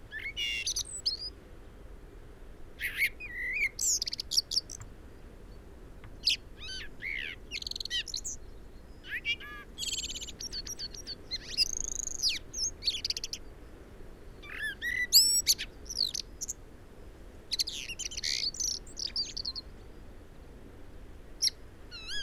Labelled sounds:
Common Blackbird (Turdus merula)
- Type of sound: song